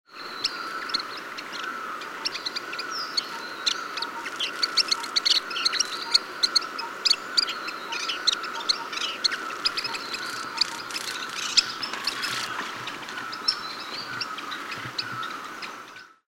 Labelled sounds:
Black-chinned Yuhina (Yuhina nigrimenta)
- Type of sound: call
- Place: Eagle Nest, Lama camp area, Arrunachal Pradesh, India
- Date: 2018-03-29 17:00